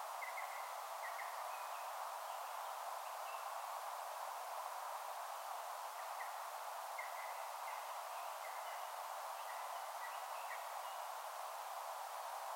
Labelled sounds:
European Green Woodpecker (Picus viridis)